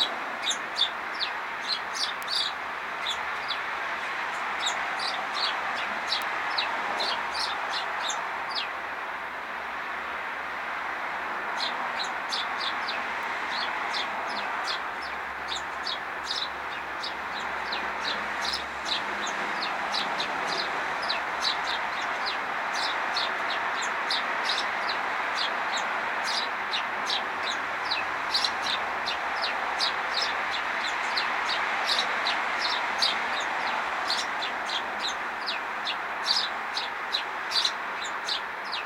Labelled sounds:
House Sparrow (Passer domesticus)
- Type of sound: call